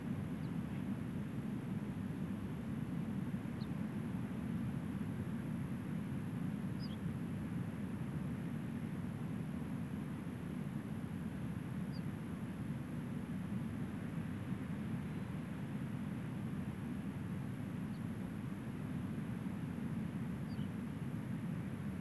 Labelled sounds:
Ortolan Bunting (Emberiza hortulana)
- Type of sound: call, flight call
- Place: Lavra, Matosinhos, Porto, Portugal
- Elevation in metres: 0
- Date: 2018-09-03 01:21